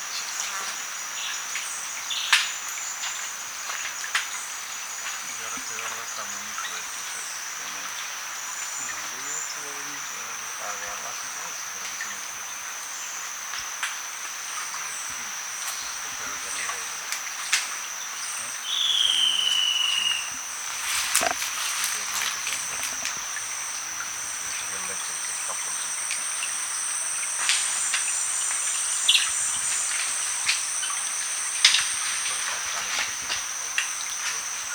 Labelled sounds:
Sapayoa (Sapayoa aenigma)
- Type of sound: call
- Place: Nusagandi, Panama
- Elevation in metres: 360
- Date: 2022-03-05 14:26